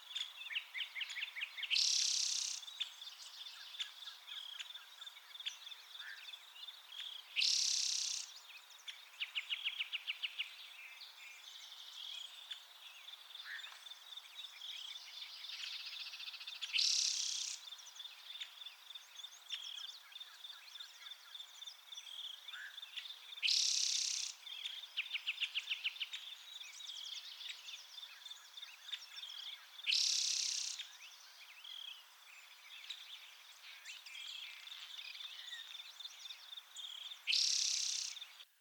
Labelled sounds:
Spotted Towhee (Pipilo maculatus)
- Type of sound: song